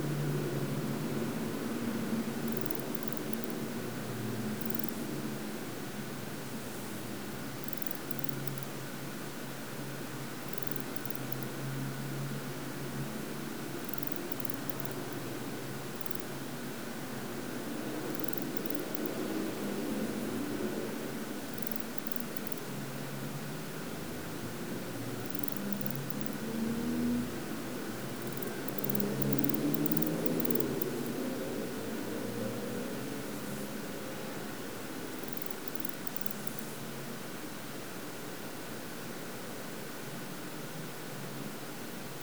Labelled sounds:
Alpine Saw Bush-cricket (Barbitistes obtusus)
- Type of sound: calling song